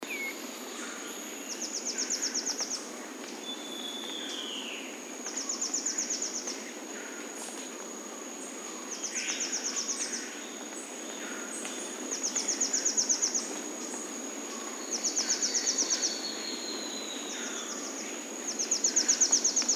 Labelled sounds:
Para Gnatcatcher (Polioptila paraensis)
- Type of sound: song
- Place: Pousada Rio Azul, PA, Brazil
- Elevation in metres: 200
- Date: 2008-05-20 07:42